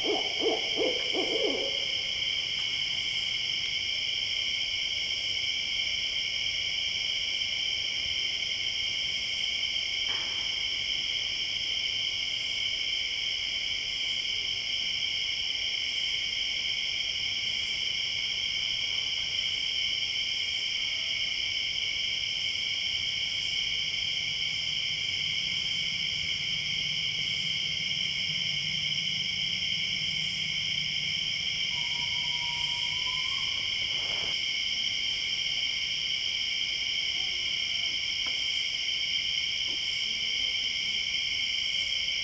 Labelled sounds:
Barred Owl (Strix varia)